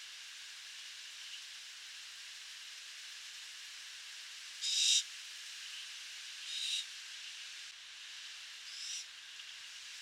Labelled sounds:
American Barn Owl (Tyto furcata)